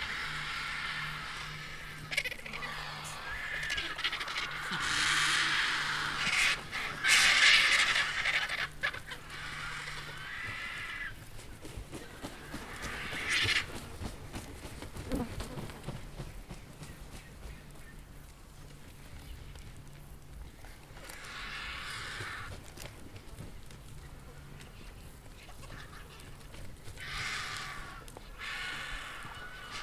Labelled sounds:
Griffon Vulture (Gyps fulvus)
- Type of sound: call